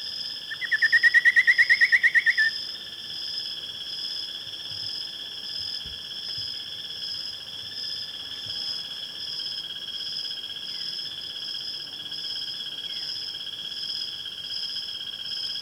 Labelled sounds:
Santa Marta Tapaculo (Scytalopus sanctaemartae)
- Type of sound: song